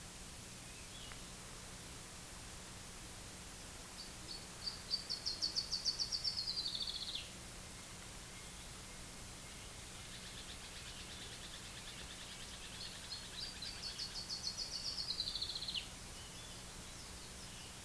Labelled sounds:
Black-crested Warbler (Myiothlypis nigrocristata)
- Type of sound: song
- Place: Sonsón, Antioquia, Vereda San Francisco, Cerro de las Palomas, Páramo de Sonsón, Colombia
- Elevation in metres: 3000
- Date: 2010-01-05 06:55